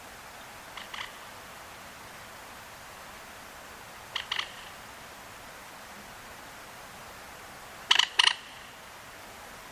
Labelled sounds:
Common Moorhen (Gallinula chloropus)
- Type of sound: nocturnal flight call
- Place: Coutances, Manche, Normandie, France
- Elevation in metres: 40
- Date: 2021-05-06 01:30